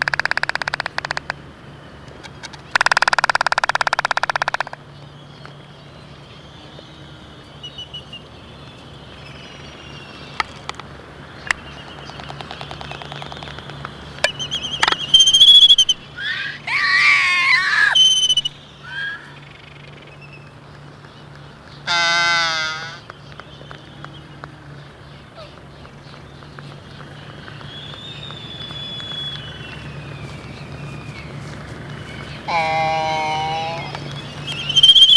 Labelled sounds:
Laysan Albatross (Phoebastria immutabilis)